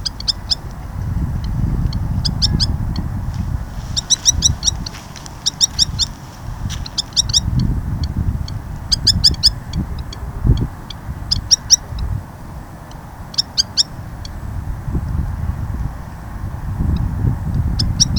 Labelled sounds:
Spur-winged Lapwing (Vanellus spinosus)